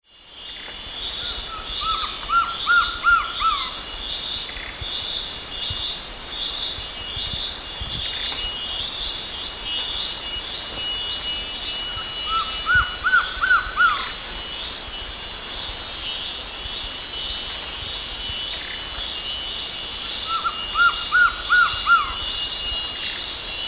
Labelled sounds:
Collared Trogon (Trogon collaris)
- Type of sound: song
- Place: Amazon Manu Lodge, Madre de Dios, Peru
- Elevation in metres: 260
- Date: 2011-09-28 14:08
- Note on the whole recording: Male perched about 7 m. up in terra firme. Female nearby